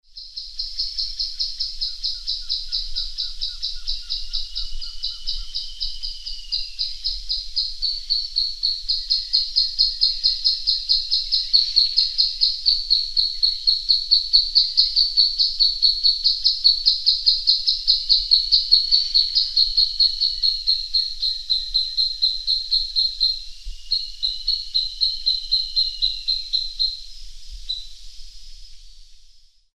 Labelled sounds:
Plain-winged Woodcreeper (Dendrocincla turdina)
- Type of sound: song
- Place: Yacutinga Lodge, Misiones, Argentina
- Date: 2005-08-14